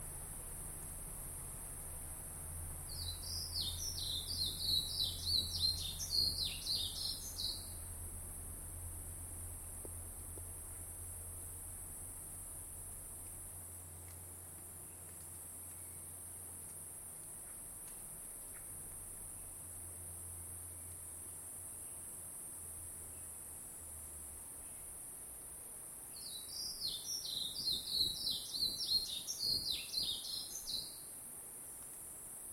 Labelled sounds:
Rose-bellied Bunting (Passerina rositae)
- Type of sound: song
- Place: KM10.3, Highway 190, above Tapanatepec, Oaxaca, Mexico
- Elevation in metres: 346
- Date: 2010-07-16